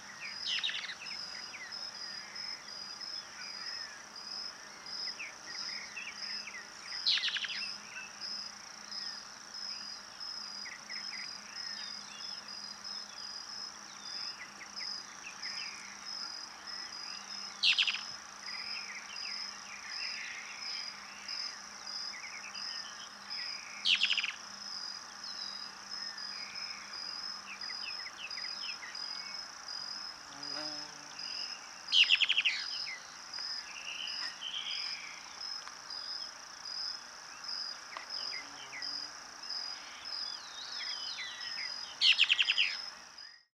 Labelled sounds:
Plain-crested Elaenia (Elaenia cristata)
- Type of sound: call